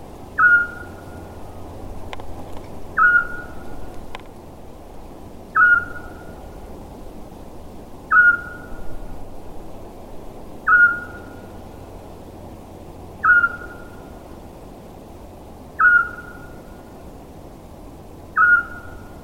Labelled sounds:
Eurasian Scops Owl (Otus scops)
- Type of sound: song